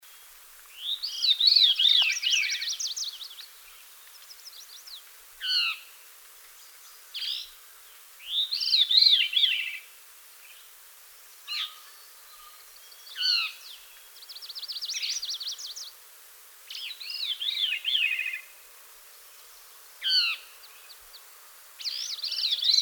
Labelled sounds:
Veery (Catharus fuscescens)
- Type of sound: call, song
- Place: Searsport, ME, United States
- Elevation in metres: 10
- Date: 2007-07-06 07:30